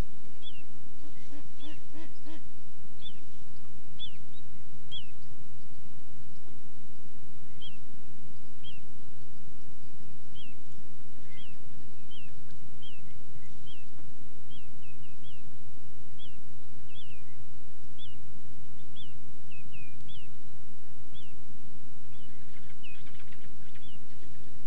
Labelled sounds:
Little Ringed Plover (Charadrius dubius)
- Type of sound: call